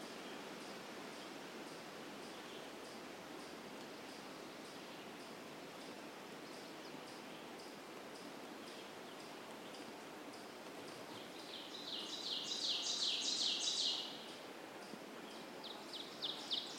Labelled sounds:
Ovenbird (Seiurus aurocapilla)